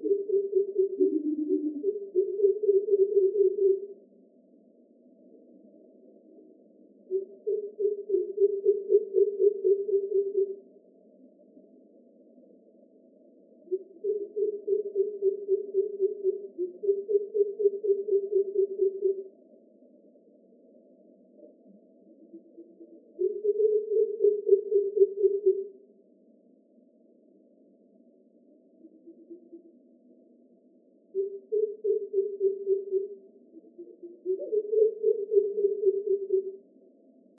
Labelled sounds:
Greater Coucal (Centropus sinensis)